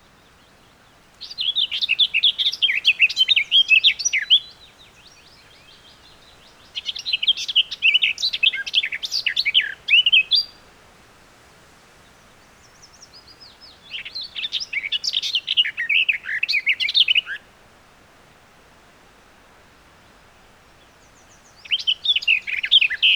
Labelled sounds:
Garden Warbler (Sylvia borin)